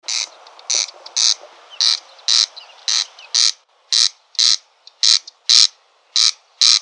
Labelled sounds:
Corn Crake (Crex crex)
- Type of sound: song
- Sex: male
- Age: adult
- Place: Eskilstuna, Södermanland County, Sweden
- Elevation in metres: 40
- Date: 2023-06-18 21:00